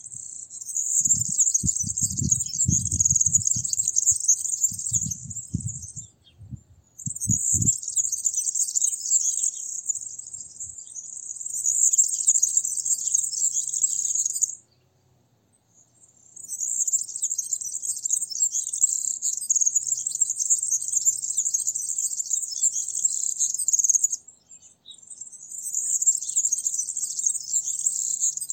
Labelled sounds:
European Serin (Serinus serinus)